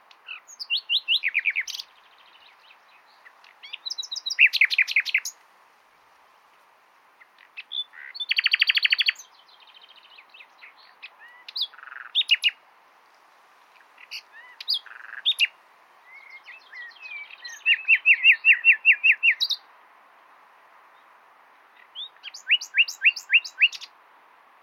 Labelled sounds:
Common Nightingale (Luscinia megarhynchos)
- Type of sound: song